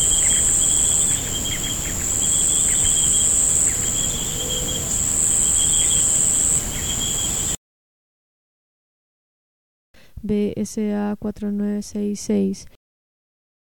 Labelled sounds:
Northern White-fringed Antwren (Formicivora intermedia)